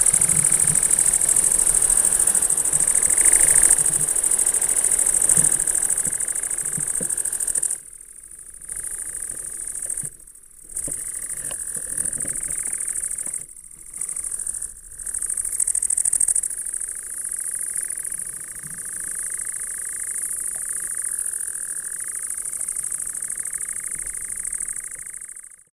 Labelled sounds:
European Nightjar (Caprimulgus europaeus)
- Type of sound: song